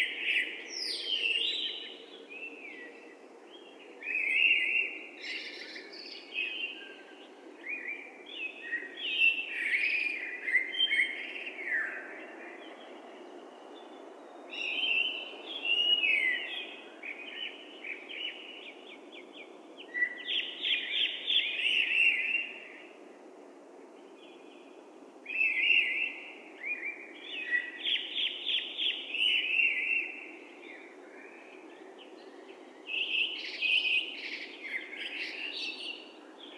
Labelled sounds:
Chinese Blackbird (Turdus mandarinus)
- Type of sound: dawn song